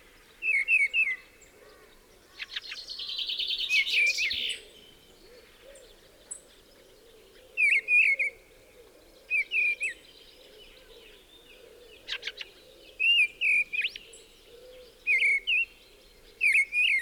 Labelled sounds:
Mistle Thrush (Turdus viscivorus)
- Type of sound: song